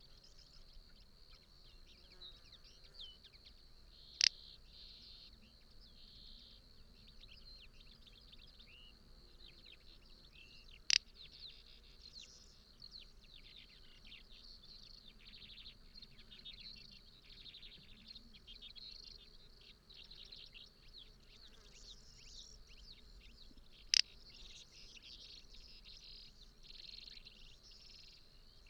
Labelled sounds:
Little Bustard (Tetrax tetrax)
- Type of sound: call